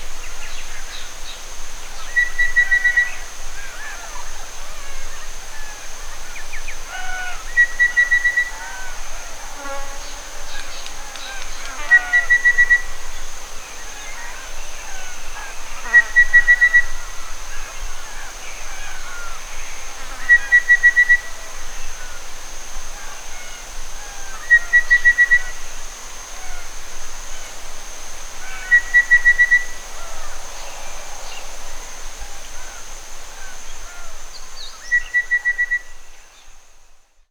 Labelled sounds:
Red-browed Pardalote (Pardalotus rubricatus)
- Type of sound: song